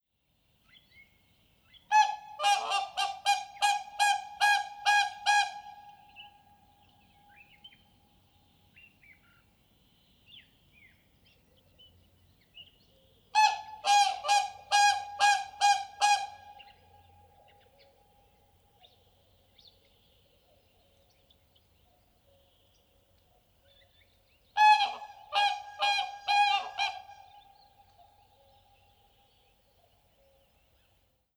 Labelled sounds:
Whooper Swan (Cygnus cygnus)
- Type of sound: call
- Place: Vithatten, Skellefteå, Västerbottens län, Sweden
- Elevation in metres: 320
- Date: 2019-05-20 23:30